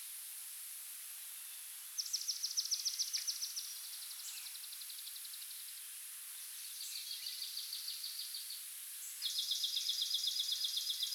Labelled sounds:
Swamp Sparrow (Melospiza georgiana)
- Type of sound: song
- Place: Ridgeway Rd Rail Trail, Tompkins County, New York, United States
- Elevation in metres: 300
- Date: 2022-07-20 11:41